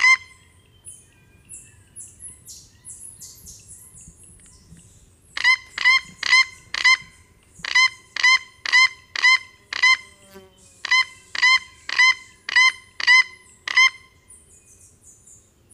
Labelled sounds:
Plate-billed Mountain Toucan (Andigena laminirostris)
- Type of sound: call